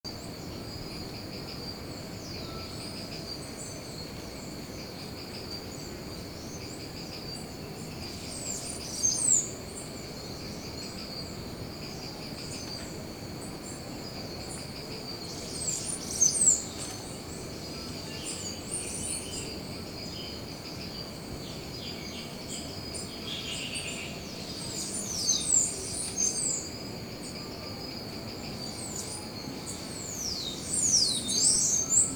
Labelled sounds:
Bananaquit (Coereba flaveola)
- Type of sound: song
- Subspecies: bananivora
- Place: Los Limones, Dominican Republic
- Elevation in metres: 280
- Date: 2014-09-30 06:30